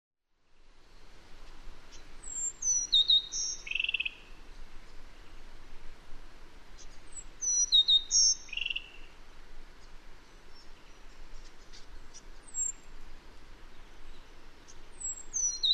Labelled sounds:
Tasmanian Thornbill (Acanthiza ewingii)
- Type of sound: song
- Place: Waterfall Creek State Reserve, Bruny, Tasmania, Australia
- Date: 2023-10-31 09:00